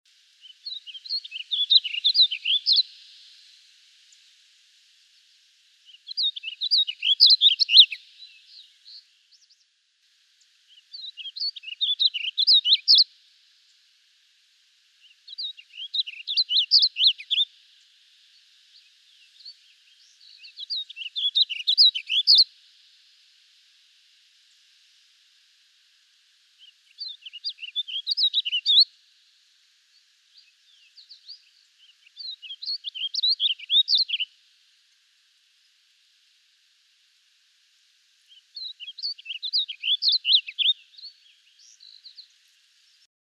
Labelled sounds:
Warbling Vireo (Vireo gilvus)
- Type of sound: song
- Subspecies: brewsteri
- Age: adult
- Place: Kingston Canyon, Toiyabe Range, Nevada, United States
- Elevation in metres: 2100
- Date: 2018-06-05 18:07
- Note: singing from an exposed perch, dead branches on top of 4 m willows; individual no 1 recorded on this date